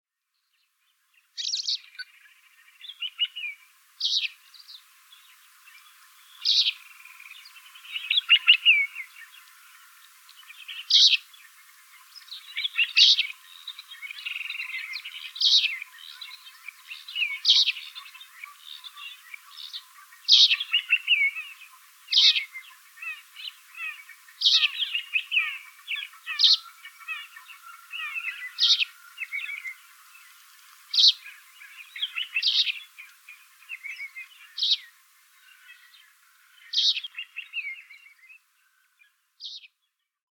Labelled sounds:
Yellow Canary (Crithagra flaviventris)
- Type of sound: call
- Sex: female
- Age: adult
- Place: City of Matlosana (near Hartbeesfontein), Southern DC, North West, South Africa
- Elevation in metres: 1400
- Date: 2021-08-07 07:30